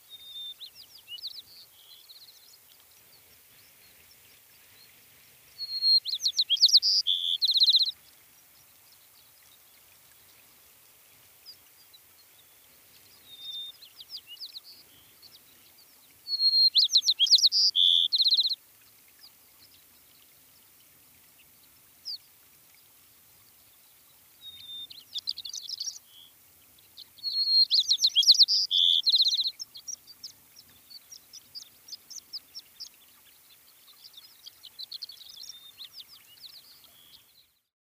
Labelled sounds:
White-crowned Sparrow (Zonotrichia leucophrys)
- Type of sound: song